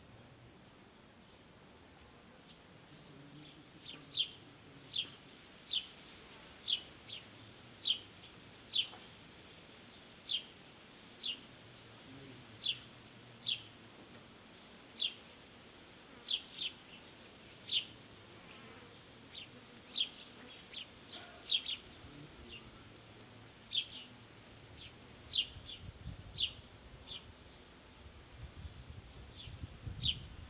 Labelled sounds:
House Sparrow (Passer domesticus)
- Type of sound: call